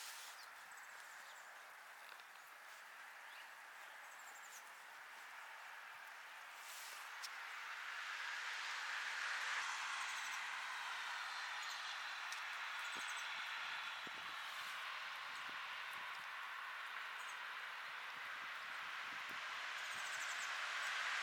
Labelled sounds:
Lesser Goldfinch (Spinus psaltria)
- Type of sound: call
- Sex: female
- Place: Fort Collins, Larimer County, Colorado, United States
- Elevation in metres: 1600
- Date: 2016-04-30 18:30
- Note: Perched in an ornamental pine tree in a moderate-density residential neighborhood of Fort Collins. Recording edited to remove background noise and interference from passing cars